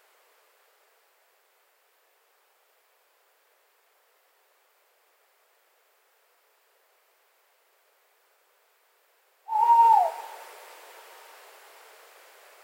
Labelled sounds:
Tawny Owl (Strix aluco)
- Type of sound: song